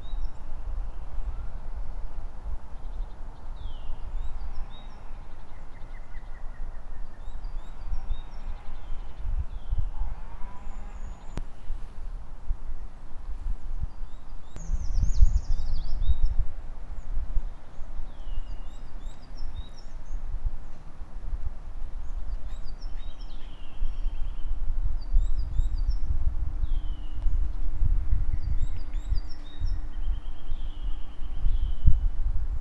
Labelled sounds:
Eurasian Nuthatch (Sitta europaea)
- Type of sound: call